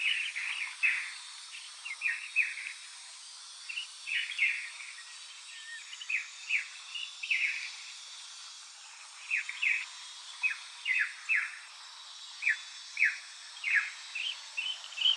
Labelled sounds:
Masked Laughingthrush (Pterorhinus perspicillatus)
- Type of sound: call